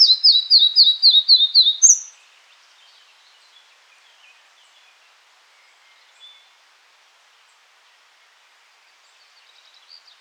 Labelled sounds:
Red-breasted Flycatcher (Ficedula parva)
- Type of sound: song